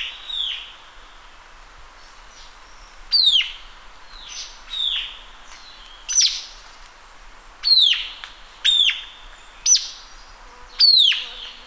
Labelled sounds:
White-capped Tanager (Sericossypha albocristata)
- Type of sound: call